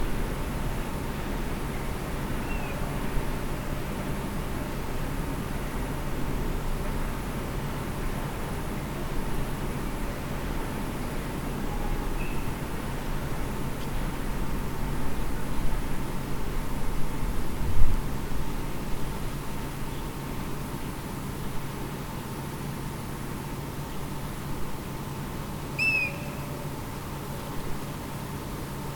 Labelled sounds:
European Golden Plover (Pluvialis apricaria)
- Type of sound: flight call, nocturnal flight call
- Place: Amersfoort, Amersfoort, Utrecht, Netherlands
- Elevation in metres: 10
- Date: 2023-08-18 02:05